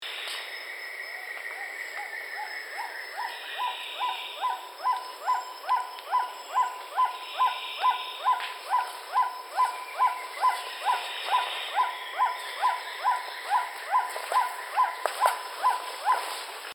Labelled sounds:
Black-tailed Trogon (Trogon melanurus)
- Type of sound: song
- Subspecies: melanurus
- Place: 5km west of San Isidro, Bolivar, Venezuela
- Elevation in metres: 170
- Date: 2008-07-08 06:20